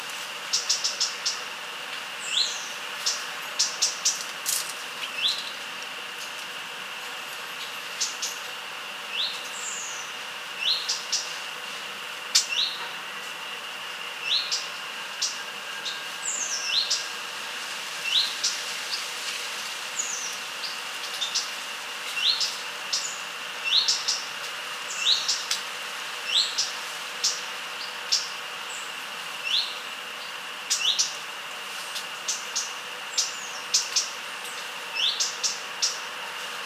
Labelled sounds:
Common Redstart (Phoenicurus phoenicurus)
- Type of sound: alarm call
- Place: Montpellier, Hérault, Occitanie, France
- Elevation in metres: 40
- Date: 2023-09-17 09:53